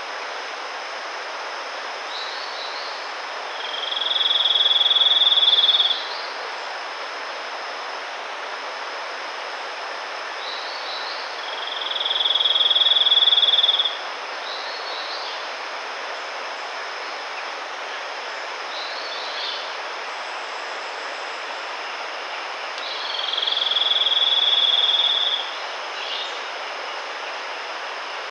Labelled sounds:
White-breasted Babbler (Stachyris grammiceps)
- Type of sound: song